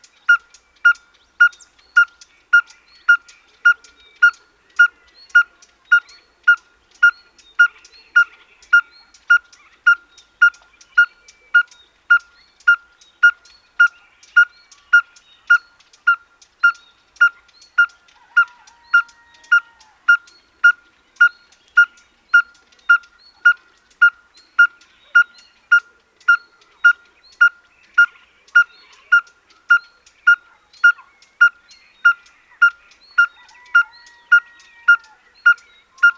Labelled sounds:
Red-fronted Tinkerbird (Pogoniulus pusillus)
- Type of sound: song